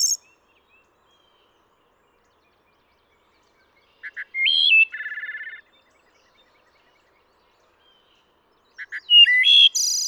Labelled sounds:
Wood Thrush (Hylocichla mustelina)
- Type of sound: song